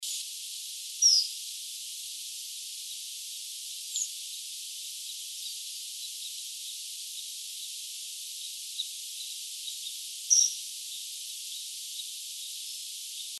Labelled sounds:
Common Kingfisher (Alcedo atthis)
- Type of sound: call, flight call
- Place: Siebentischwald, Augsburg, Bavarian Swabia, Bavaria, Germany
- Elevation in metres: 500
- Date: 2015-11-01 11:30
- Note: in mixed forest - near 2 Creeks...sound was trapped